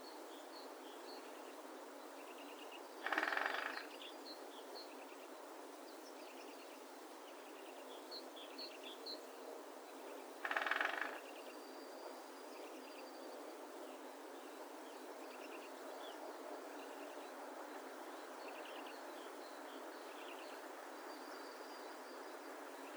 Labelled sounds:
Lesser Spotted Woodpecker (Dryobates minor)
- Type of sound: drumming